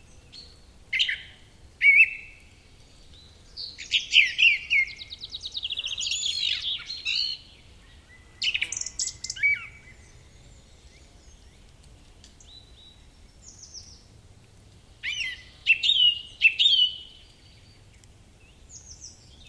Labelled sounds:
Song Thrush (Turdus philomelos)
- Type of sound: song